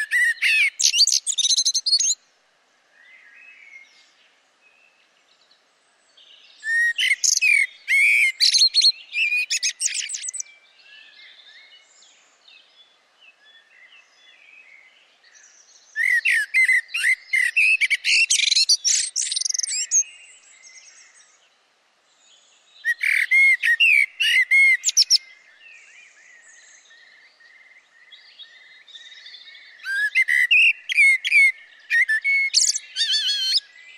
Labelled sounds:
Common Blackbird (Turdus merula)
- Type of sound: song